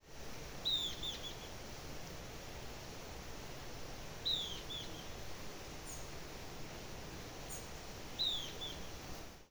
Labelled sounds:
Euler's Flycatcher (Lathrotriccus euleri)
- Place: Parque Nacional Ybycuí, Paraguarí, Paraguay
- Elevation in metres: 190
- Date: 2023-10-26 10:30